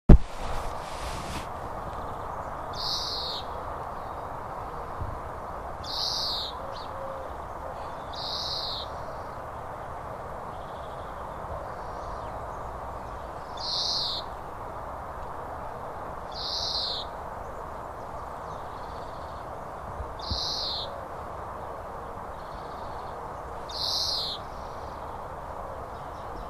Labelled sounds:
European Greenfinch (Chloris chloris)
- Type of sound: call, song
- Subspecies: aurantiiventris
- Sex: male
- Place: paseo de san juan de aznalfarache, sevilla, andalucía, Spain
- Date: 2015-02-13